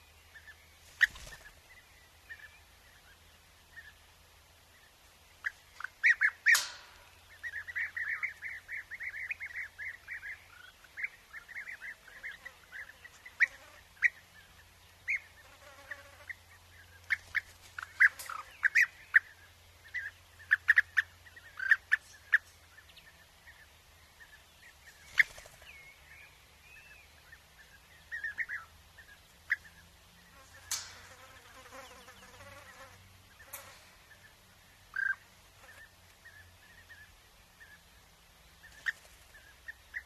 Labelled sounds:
European Bee-eater (Merops apiaster)